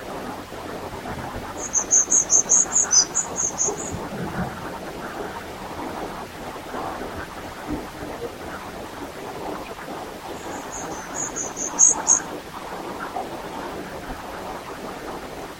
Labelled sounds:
Semicollared Flycatcher (Ficedula semitorquata)